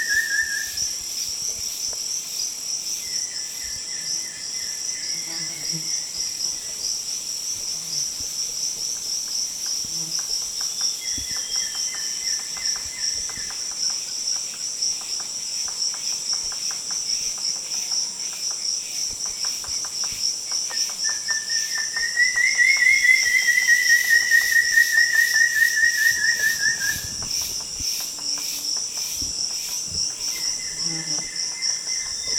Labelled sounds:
Rufous-fronted Antthrush (Formicarius rufifrons)
- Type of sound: song